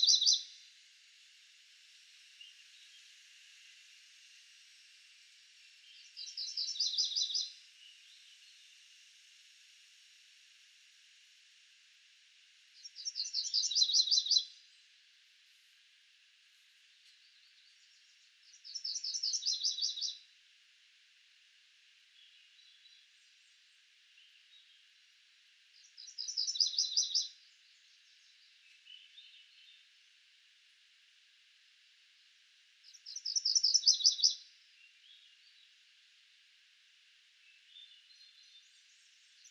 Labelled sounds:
MacGillivray's Warbler (Geothlypis tolmiei)
- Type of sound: song